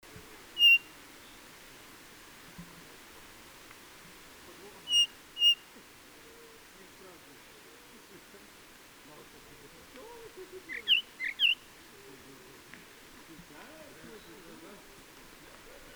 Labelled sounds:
Ring Ouzel (Turdus torquatus)
- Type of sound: subsong
- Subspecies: alpestris
- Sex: male
- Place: Karkonosze National Park (near Karpacz), jeleniogórski, Dolnoslaskie, Poland
- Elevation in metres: 1200
- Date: 2013-05-01 15:30
- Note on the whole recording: Some kind of subsong